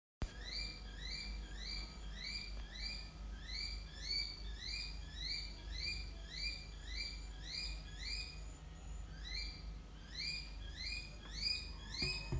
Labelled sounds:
Shikra (Accipiter badius)
- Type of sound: call
- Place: Freetown, Western Area Urban, Western Area, Sierra Leone
- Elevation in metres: 40
- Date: 2019-12-07 07:00
- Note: The bird was in a flamboyant tree overhead, in an urban garden